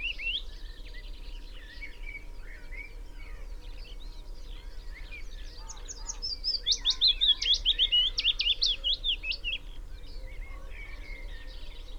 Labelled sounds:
Willow Warbler (Phylloscopus trochilus)
- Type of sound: song